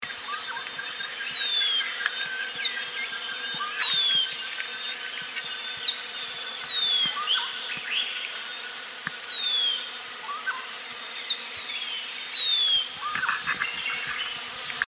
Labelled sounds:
Forest Penduline Tit (Anthoscopus flavifrons)
- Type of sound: call
- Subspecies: waldronae
- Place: Nyamibe Forest (South), Ghana
- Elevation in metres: 200
- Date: 2016-04-14